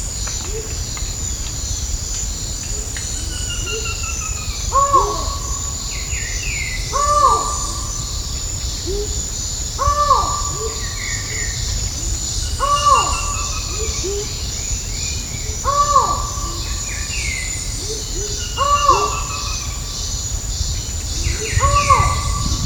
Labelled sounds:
Collared Forest Falcon (Micrastur semitorquatus)
- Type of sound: dawn song